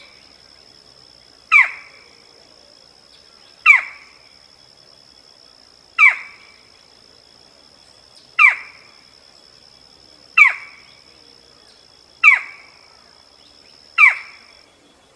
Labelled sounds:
Barred Forest Falcon (Micrastur ruficollis)